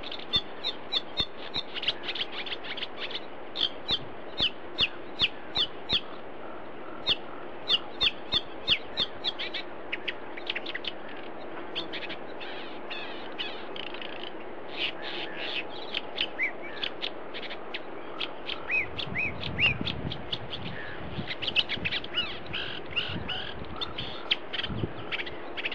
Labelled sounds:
Paddyfield Warbler (Acrocephalus agricola)
- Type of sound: song